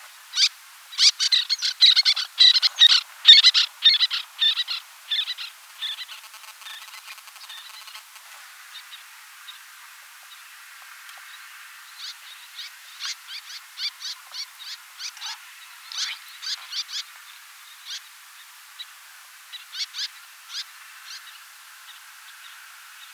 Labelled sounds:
Little Tern (Sternula albifrons)
- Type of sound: call, flight call
- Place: Saintes-Maries-de-la-Mer, Bouches-du-Rhône, Provence-Alpes-Côte d'Azur, France
- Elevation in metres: 0
- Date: 2017-05-26 20:00